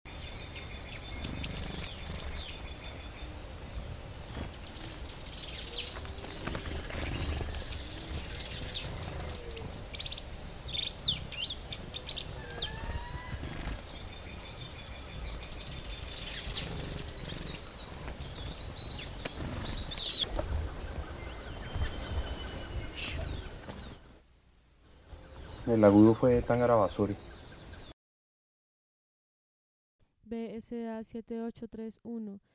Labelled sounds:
Blue-and-black Tanager (Tangara vassorii)
- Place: La Cristalina, Colombia
- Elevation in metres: 3100
- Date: 2002-02-23